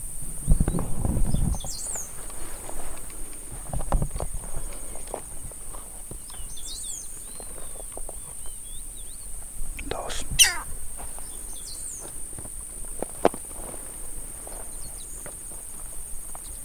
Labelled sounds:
Ibera Seedeater (Sporophila digiacomoi)